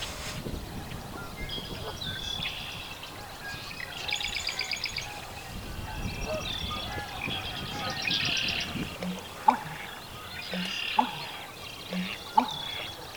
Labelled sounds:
American Bittern (Botaurus lentiginosus)
- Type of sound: song